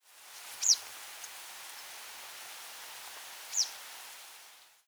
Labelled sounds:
Citrine Wagtail (Motacilla citreola)
- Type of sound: flight call
- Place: Häädemeeste Parish, Pärnu County, Estonia
- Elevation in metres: 0
- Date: 2021-07-24 06:30